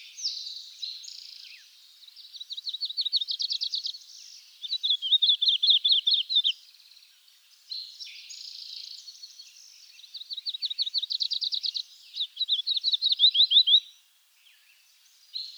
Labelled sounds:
Painted Whitestart (Myioborus pictus)